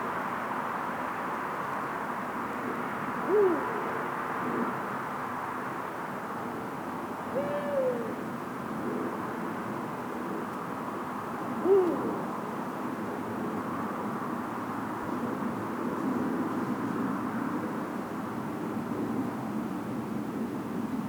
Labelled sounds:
Eurasian Eagle-Owl (Bubo bubo)
- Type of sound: song